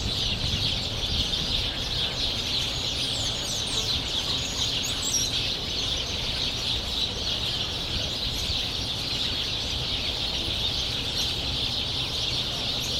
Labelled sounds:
House Sparrow (Passer domesticus)
- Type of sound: call